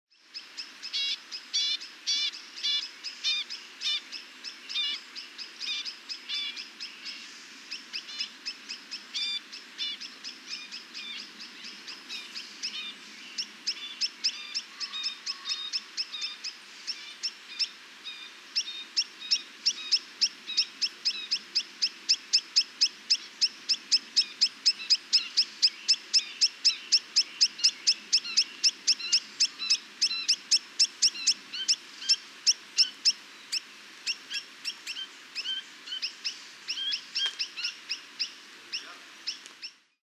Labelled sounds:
Chinese Nuthatch (Sitta villosa)
- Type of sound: call
- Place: Dongxia forest reserve, NE of Xining, Qinghai, China
- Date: 2019-07-05 12:30